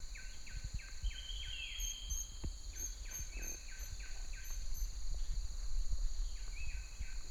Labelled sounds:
Oriental Dwarf Kingfisher (Ceyx erithaca)
- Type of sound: call, flight call
- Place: Garbhanga Forest (near Guwahati), Kamrup Metropolitan, Assam, India
- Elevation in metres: 90
- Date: 2019-04-22 08:00